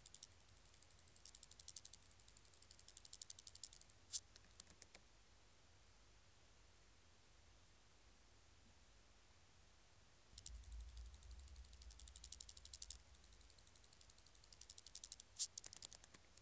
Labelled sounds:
Woodland Grasshopper (Omocestus rufipes)